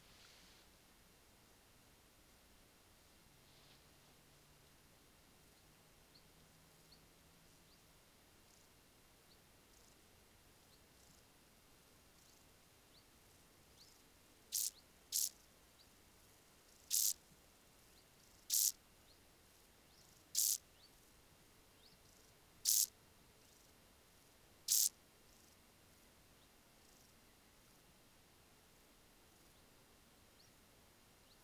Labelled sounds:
Field Grasshopper (Chorthippus brunneus)